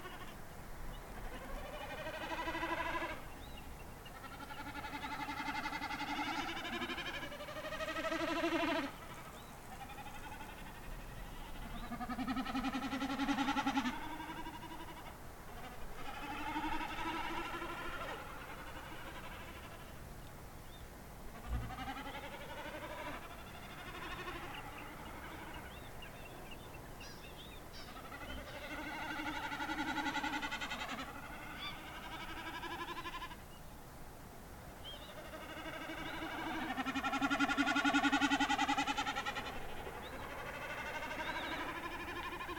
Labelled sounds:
Common Snipe (Gallinago gallinago)